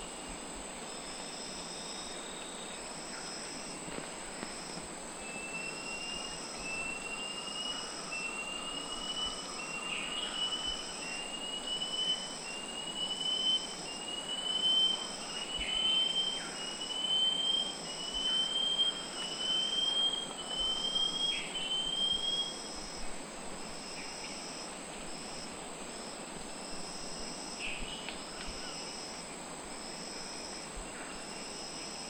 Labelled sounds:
Banded Antbird (Dichrozona cincta)
- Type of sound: song